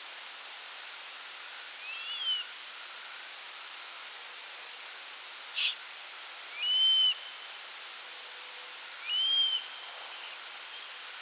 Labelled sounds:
Eurasian Stone-curlew (Burhinus oedicnemus)